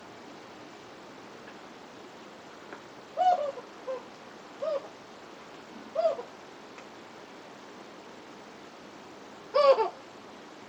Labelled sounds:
Jocotoco Antpitta (Grallaria ridgelyi)
- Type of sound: song
- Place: Reserva Tapichalaca, Zamora-Chinchipe, Ecuador
- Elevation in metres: 2500
- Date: 2013-08-27 08:30